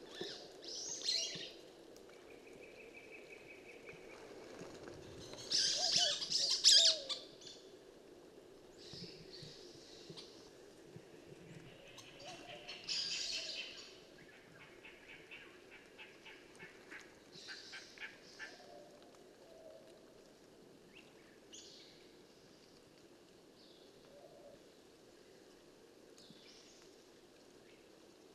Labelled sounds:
Sulphur-bellied Flycatcher (Myiodynastes luteiventris)
- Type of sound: call